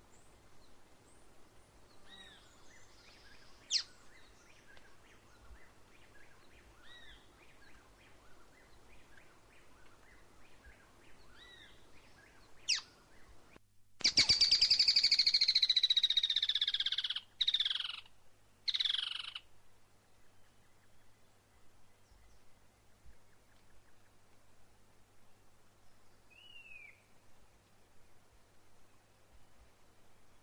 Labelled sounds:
Ash-colored Tapaculo (Myornis senilis)